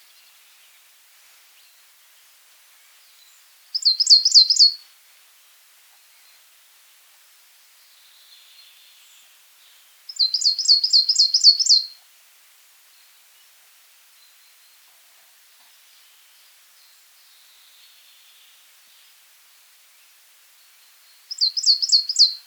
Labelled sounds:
Coal Tit (Periparus ater)
- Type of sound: call